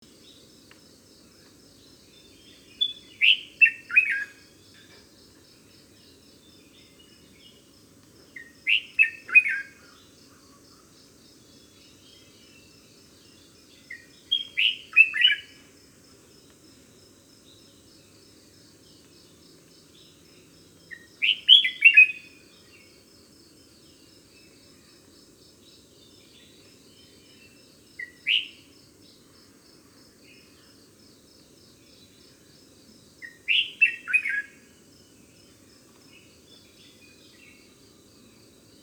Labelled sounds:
Red-whiskered Bulbul (Pycnonotus jocosus)
- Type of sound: call
- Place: Tambdi Surla, Bhagwan Mahaveer Wildlife Sanctuary, Goa, India
- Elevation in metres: 190
- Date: 2011-05-21 07:00